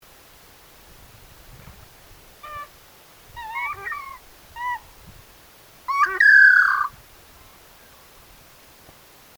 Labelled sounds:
Hooded Grebe (Podiceps gallardoi)
- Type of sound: song
- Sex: female, male
- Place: Laguna LA5, Meseta Lago Buenos Aires, Santa Cruz, Argentina
- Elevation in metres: 1400
- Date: 2018-01-09 12:00
- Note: Calls between a pair, about 50ft away on breeding lagoon